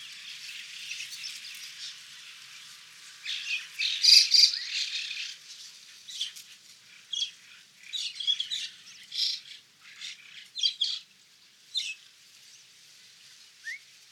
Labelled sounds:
White-cheeked Starling (Spodiopsar cineraceus)
- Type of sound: call